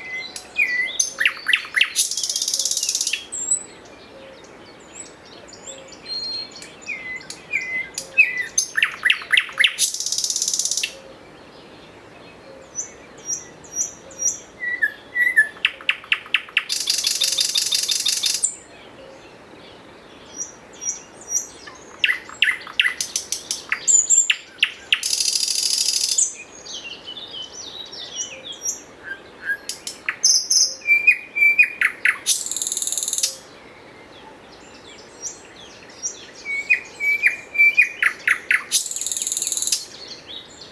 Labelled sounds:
Thrush Nightingale (Luscinia luscinia)
- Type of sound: song